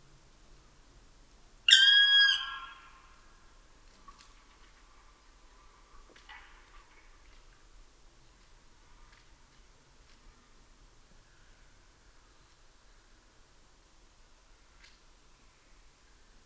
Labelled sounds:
Black Woodpecker (Dryocopus martius)
- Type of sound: song